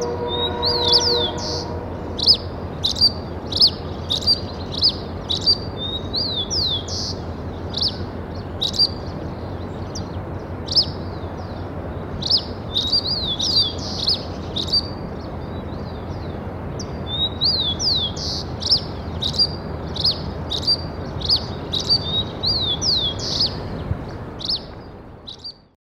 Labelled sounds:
Grey-hooded Sierra Finch (Phrygilus gayi)
- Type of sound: song